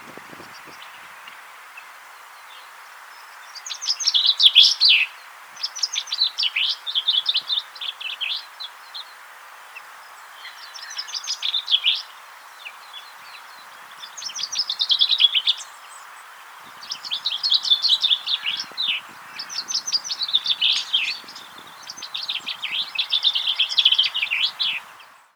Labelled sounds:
Common Chaffinch (Fringilla coelebs)